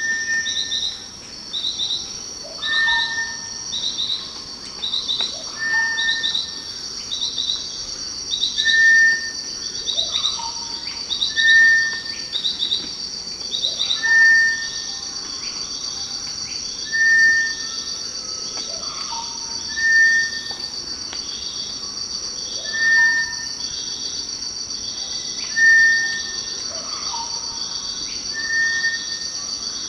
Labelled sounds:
Cinereous Tinamou (Crypturellus cinereus)
- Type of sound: song